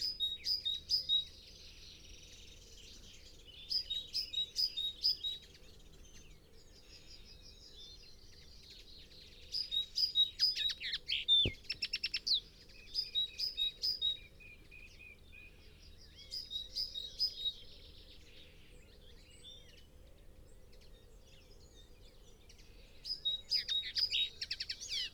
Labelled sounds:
Common Linnet (Linaria cannabina)